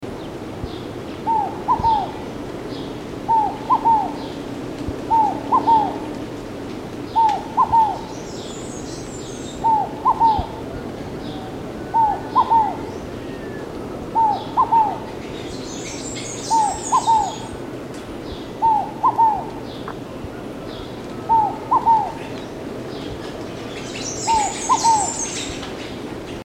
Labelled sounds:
Scaled Dove (Columbina squammata)
- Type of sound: song
- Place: Santuario Ecológico de Pipa, State of Rio Grande do Norte., Brazil
- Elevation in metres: 40
- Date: 2018-09-10 07:30